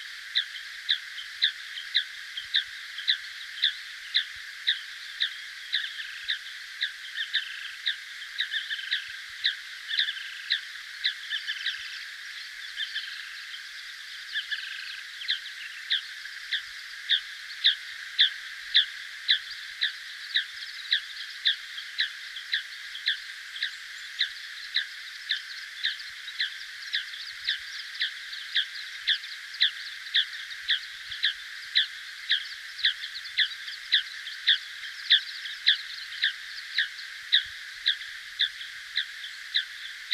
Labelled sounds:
Neblina Tapaculo (Scytalopus altirostris)
- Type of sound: song